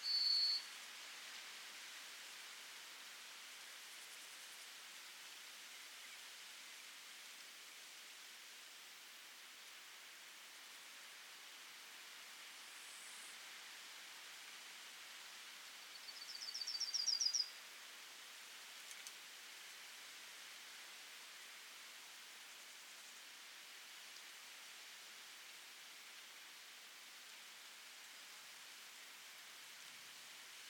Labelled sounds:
Yellowhammer (Emberiza citrinella)
- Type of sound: song